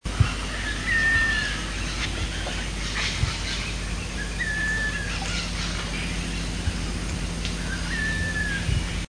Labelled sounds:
Cinnamon Attila (Attila cinnamomeus)
- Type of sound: call
- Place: Iranduba, Amazonas (Ilha da Marchantaria), Brazil
- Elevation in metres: 10
- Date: 2002-09-04 07:00
- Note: Low-pitched calls coming from varzea forest